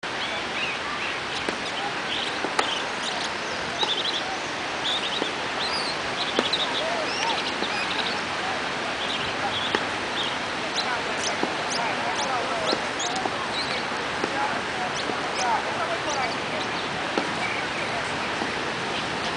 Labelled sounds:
White-banded Mockingbird (Mimus triurus)
- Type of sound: song
- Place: Santos-SP, Brazil
- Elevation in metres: 0
- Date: 2007-08-30 10:47